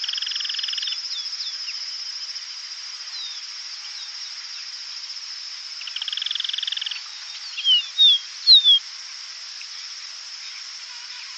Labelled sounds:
Rufous-rumped Seedeater (Sporophila hypochroma)
- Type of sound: song